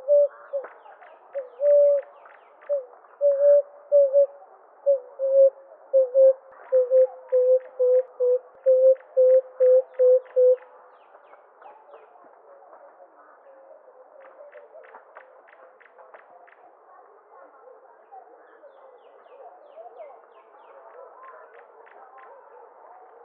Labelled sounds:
Blue-spotted Wood Dove (Turtur afer)
- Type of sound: song